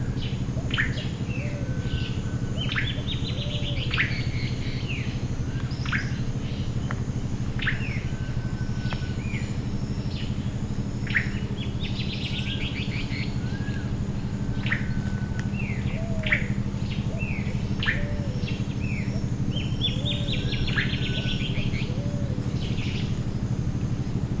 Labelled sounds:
Black-chinned Antbird (Hypocnemoides melanopogon)
- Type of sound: song
- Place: Oriximiná, Pará, Brazil
- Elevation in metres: 20
- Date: 2016-07-15 07:00